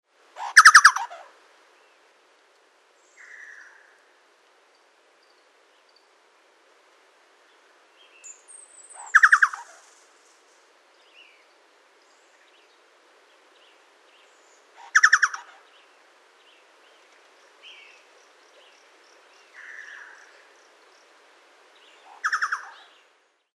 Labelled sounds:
Chucao Tapaculo (Scelorchilus rubecula)
- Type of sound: song
- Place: Hotel Robledal, Termas de Chillan, VIII Region, Chile
- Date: 2004-02-07